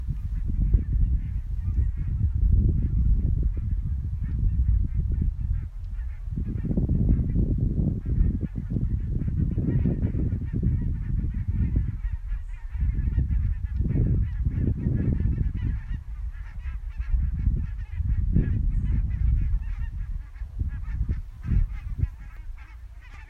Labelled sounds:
Dusky Warbler (Phylloscopus fuscatus)
- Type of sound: call
- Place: Simrishamn V, Simrishamn Municipality, Skåne län, Sweden
- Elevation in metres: 50
- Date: 2020-11-08 12:00